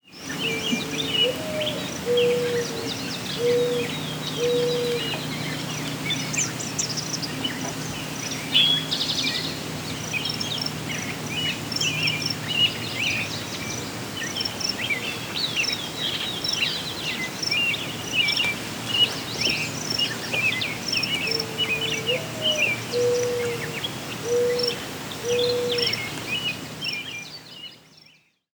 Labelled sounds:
Mourning Dove (Zenaida macroura)
- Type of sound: song
- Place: Buckhorn SP, Juneau County, Wisconsin, United States
- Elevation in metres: 280
- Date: 2023-06-21 20:31